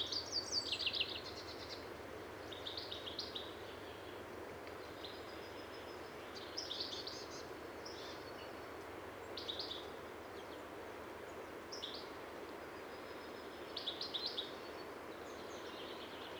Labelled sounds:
European Goldfinch (Carduelis carduelis)
- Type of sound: call